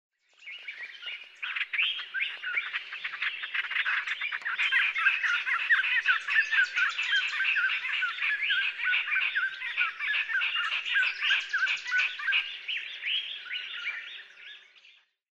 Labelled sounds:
Cabanis's Greenbul (Phyllastrephus cabanisi)